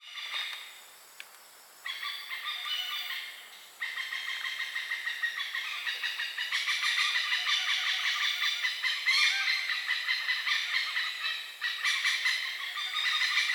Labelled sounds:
Oriental Pied Hornbill (Anthracoceros albirostris)
- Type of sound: call, subsong
- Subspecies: convexus
- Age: adult
- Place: Ketam Mangroves, Pulau Ubin, Singapore
- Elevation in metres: 10
- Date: 2023-12-22 11:30